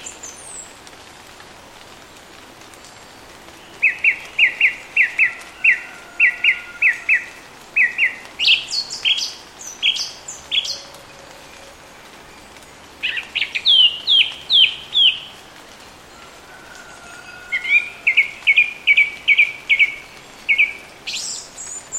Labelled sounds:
Song Thrush (Turdus philomelos)
- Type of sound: song